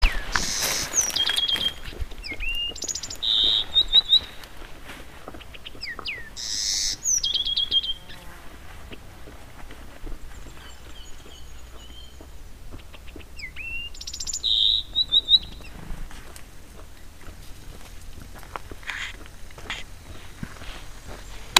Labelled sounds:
Grass Wren (Cistothorus platensis)
- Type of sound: song
- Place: Santa Rosa De Cabal, Risaralda, Colombia
- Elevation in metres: 3200
- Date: 2015-05-17 16:30